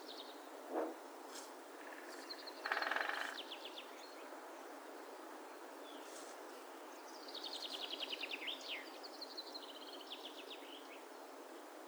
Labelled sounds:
Lesser Spotted Woodpecker (Dryobates minor)
- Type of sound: drumming